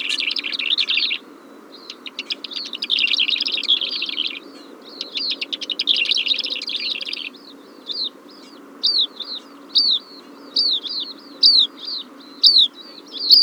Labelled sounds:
Mediterranean Short-toed Lark (Alaudala rufescens)
- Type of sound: song